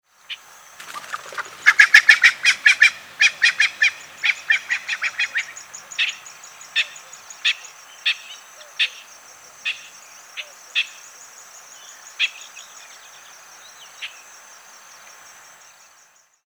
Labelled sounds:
Natal Spurfowl (Pternistis natalensis)
- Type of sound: alarm call, flight call
- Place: Bushwillow Estate, Vaalkop Dam Nature Reserve, near Beestekraal, North West, South Africa
- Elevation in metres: 1000
- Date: 2016-01-02 06:00
- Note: One bird of a pair was surprised and flew away with loud calls. Upon landing, its called loudly to its mate to re-establish contact